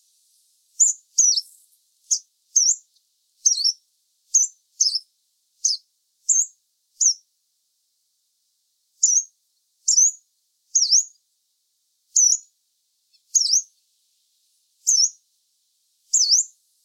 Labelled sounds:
Yellow-browed Warbler (Phylloscopus inornatus)
- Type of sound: call